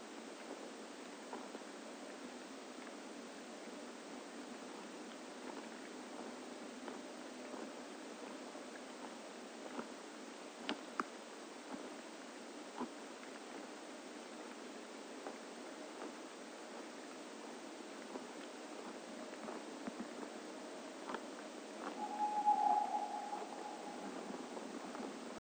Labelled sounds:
Tawny Owl (Strix aluco)
- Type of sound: call